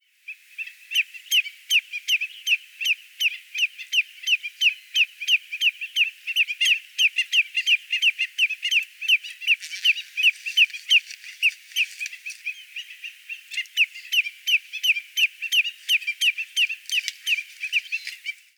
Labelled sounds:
Lesser Yellowlegs (Tringa flavipes)
- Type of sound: alarm call, call
- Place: Desembocadura Estero La Palmilla (Cahuil), Chile
- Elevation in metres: 0
- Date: 2019-01-27 06:00